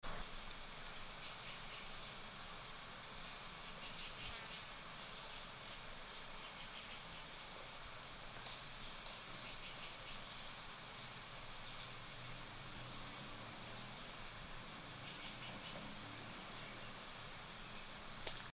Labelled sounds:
White-chinned Sapphire (Chlorestes cyanus)
- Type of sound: canto
- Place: PARNA/Araticum, Araticum-CE, Ceará, Brazil
- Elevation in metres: 300
- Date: 2017-02-18 12:40
- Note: remarks:Macho adulto; habitat:Caatinga arborea/arbustiva; recorder:Sony PCM-M10; microphone:Sennheiser ME-066; volume setting:7.; weather:Nublado